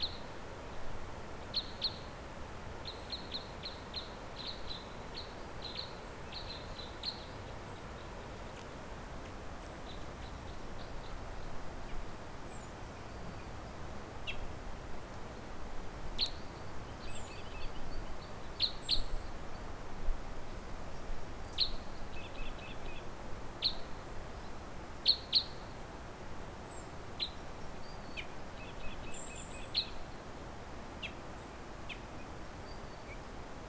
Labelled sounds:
Red Crossbill (Loxia curvirostra)
- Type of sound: call